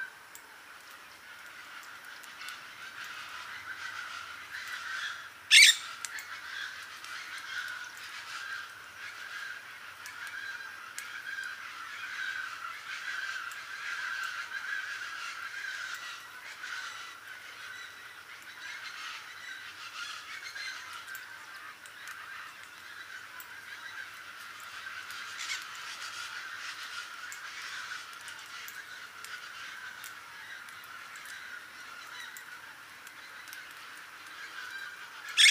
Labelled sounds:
Green Parakeet (Psittacara holochlorus)